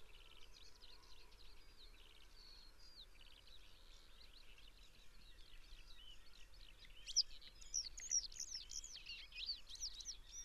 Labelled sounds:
Western Yellow Wagtail (Motacilla flava)